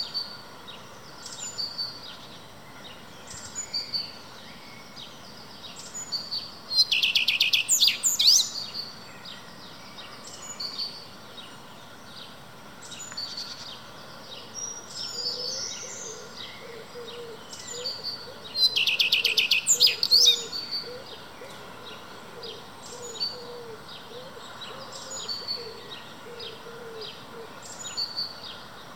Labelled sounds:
Common Redstart (Phoenicurus phoenicurus)
- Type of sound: song